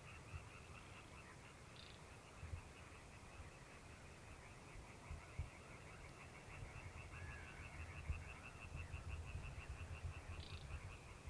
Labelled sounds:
Baillon's Crake (Zapornia pusilla)
- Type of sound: song